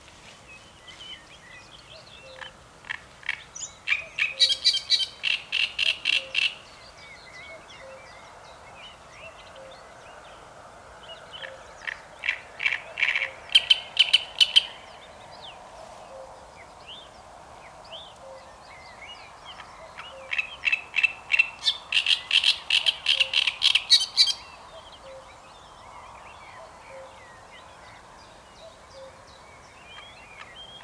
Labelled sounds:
Great Reed Warbler (Acrocephalus arundinaceus)
- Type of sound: song
- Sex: male
- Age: adult
- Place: Hjälms våtmark, Kungsbacka Municipality, Hallands län, Sweden
- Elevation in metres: 10
- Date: 2022-05-19 21:00